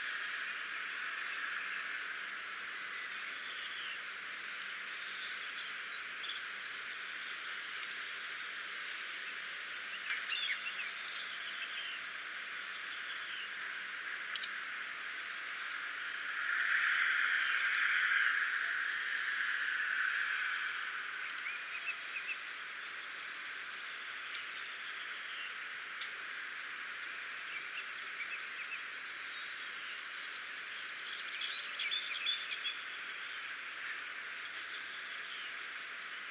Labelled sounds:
Eurasian Woodcock (Scolopax rusticola)